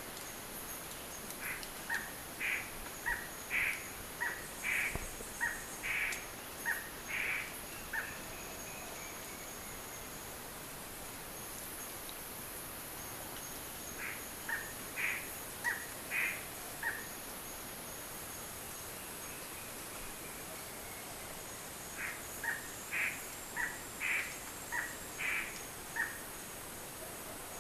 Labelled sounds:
Grey Antbird (Cercomacra cinerascens)
- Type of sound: song